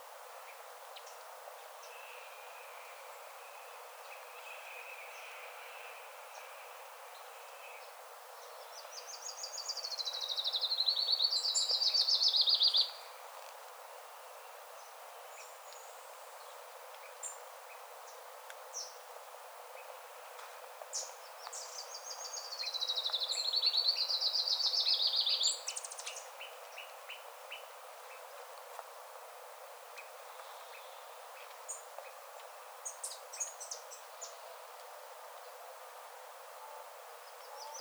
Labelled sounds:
Pale-legged Warbler (Myiothlypis signata)
- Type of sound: song